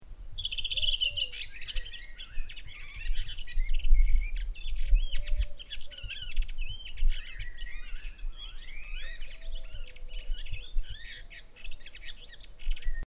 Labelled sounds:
Redwing (Turdus iliacus)
- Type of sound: song
- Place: Burravoe Rd End (near Brae), Shetland Islands, Scotland, United Kingdom
- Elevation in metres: 20
- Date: 2021-04-23 05:30